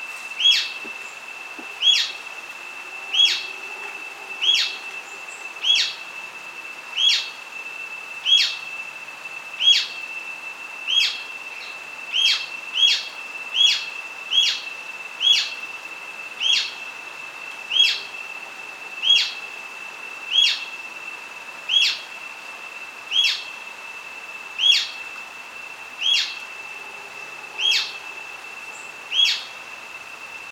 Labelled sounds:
Rufous-tailed Jacamar (Galbula ruficauda)
- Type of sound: song